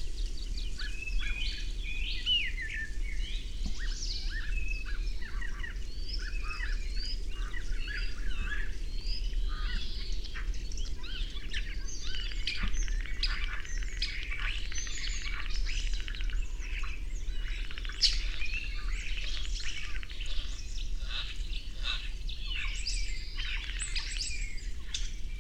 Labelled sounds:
Common Starling (Sturnus vulgaris)
- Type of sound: song